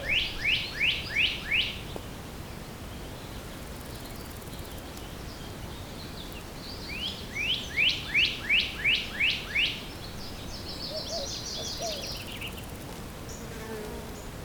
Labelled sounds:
Northern Cardinal (Cardinalis cardinalis)